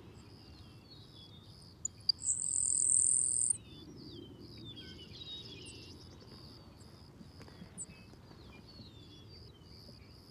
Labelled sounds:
Grasshopper Sparrow (Ammodramus savannarum)
- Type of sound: song